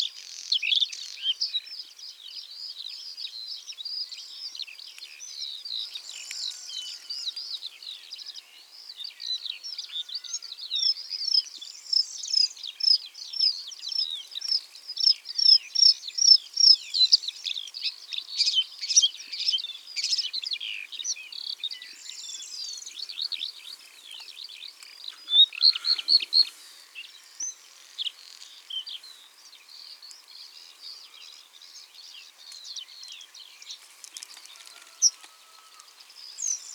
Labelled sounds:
Bluethroat (Luscinia svecica)
- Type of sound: song